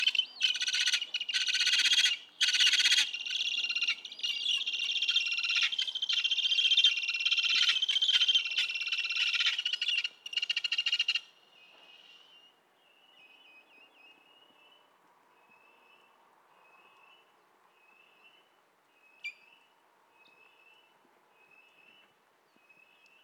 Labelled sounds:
Vulturine Guineafowl (Acryllium vulturinum)
- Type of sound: call, song
- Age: adult
- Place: Mpala Research Centre, Kenya
- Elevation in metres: 1700
- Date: 2022-08-26 16:30